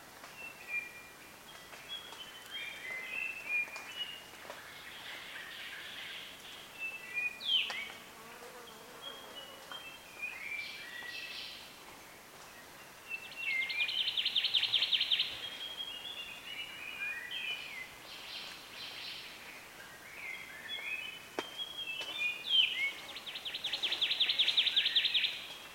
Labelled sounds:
Evergreen Forest Warbler (Bradypterus lopezi)
- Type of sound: song